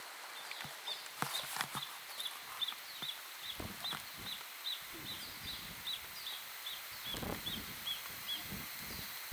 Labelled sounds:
Pacific Kingfisher (Todiramphus sacer)
- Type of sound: call
- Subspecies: erromangae
- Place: Cook's Bay lower southern river, Vanuatu
- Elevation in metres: 21
- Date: 2020-12-07 11:36